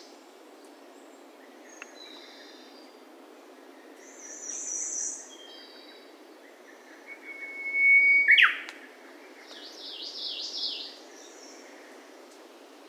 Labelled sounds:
Japanese Bush Warbler (Horornis diphone)
- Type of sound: song